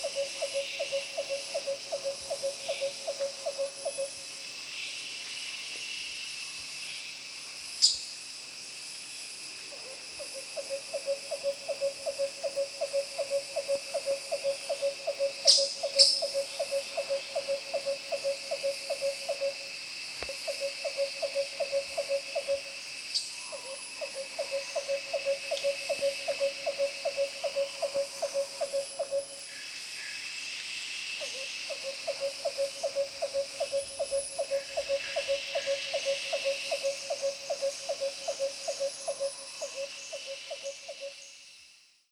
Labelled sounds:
Golden-whiskered Barbet (Psilopogon chrysopogon)
- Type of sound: song